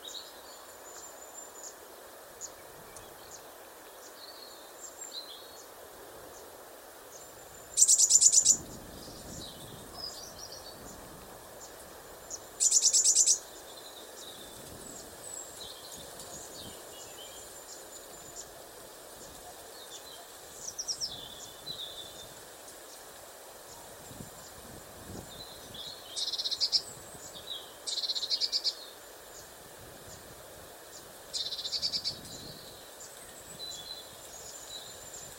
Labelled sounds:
Eurasian Blue Tit (Cyanistes caeruleus)
- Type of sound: call